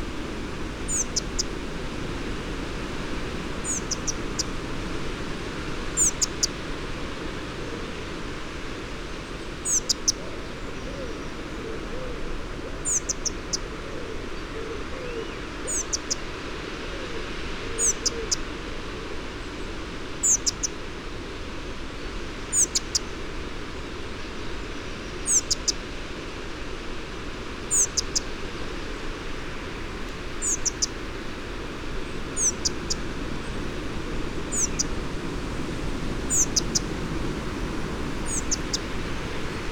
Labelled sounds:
Spotted Flycatcher (Muscicapa striata)
- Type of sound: song